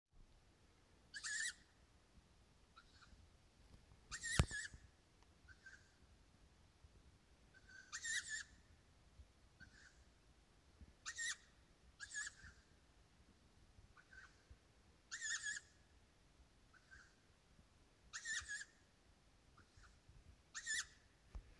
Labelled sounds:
Tawny Owl (Strix aluco)
- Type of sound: call
- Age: juvenile
- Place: Helsinge, Gribskov Municipality, Capital Region of Denmark, Denmark
- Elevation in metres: 20
- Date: 2018-06-06 00:30
- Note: 3 juveniles flying around in a garden far from forest and larger trees. No adults seen